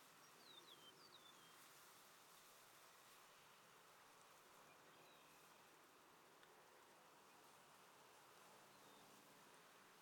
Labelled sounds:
Western Meadowlark (Sturnella neglecta)
- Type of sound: song